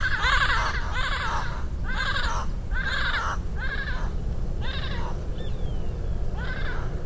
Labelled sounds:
Yellow-headed Amazon (Amazona oratrix)
- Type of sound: alarm call, flight call
- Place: Minatitlan, refineria de SAnta Alejandrina, Veracruz, Mexico
- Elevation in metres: 40
- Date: 2015-09-17 08:30